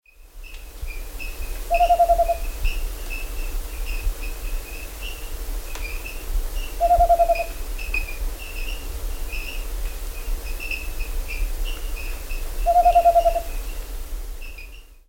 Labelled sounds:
White-throated Screech Owl (Megascops albogularis)
- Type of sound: song
- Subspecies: albogularis
- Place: Esmeraldas: Cayapachupa, Cordillera de Toisán, Cotacachi-Cayapas Ecological Reserve, Ecuador
- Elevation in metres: 3200